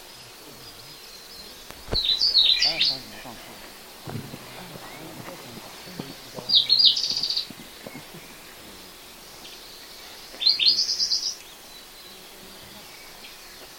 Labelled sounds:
Martens's Warbler (Phylloscopus omeiensis)
- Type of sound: song
- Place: Foping Nature Reserve, Qinling Mountains, Shaanxi, China
- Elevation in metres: 1600
- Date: 2015-05-26 09:30